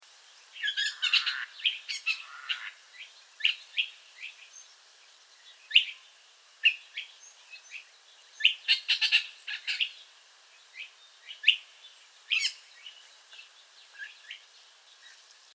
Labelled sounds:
Bullock's Oriole (Icterus bullockii)
- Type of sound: subsong
- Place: Portal, Arizona, United States
- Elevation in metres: 1400
- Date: 2020-08-10 07:16
- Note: two day-songs from a female-plumaged bird that looked like an immature, presumably subsong by a juvenile male